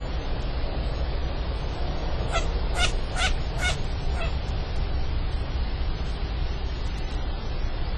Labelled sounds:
Long-eared Owl (Asio otus)
- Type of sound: call
- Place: Nýřany, Plzeň-North District, Plzeň Region, Czech Republic
- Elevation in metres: 340
- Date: 2023-06-21 03:00